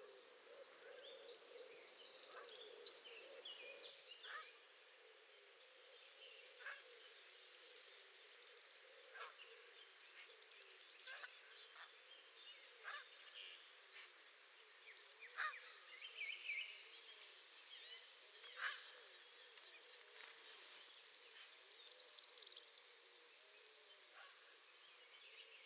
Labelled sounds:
Common Grasshopper Warbler (Locustella naevia)